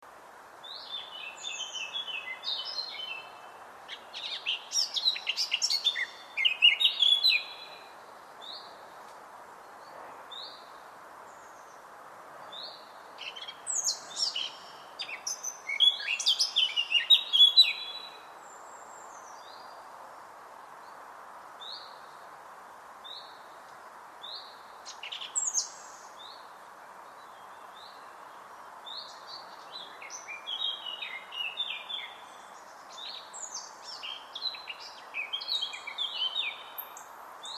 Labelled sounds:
Eurasian Blackcap (Sylvia atricapilla)
- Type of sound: song
- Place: Heiligenberg (Heidelberg), Karlsruhe, Baden-Württemberg, Germany
- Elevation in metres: 440
- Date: 2019-07-08 05:16